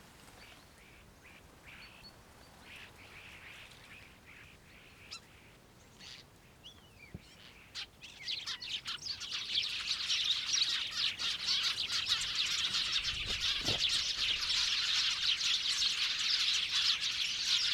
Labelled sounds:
Eurasian Tree Sparrow (Passer montanus)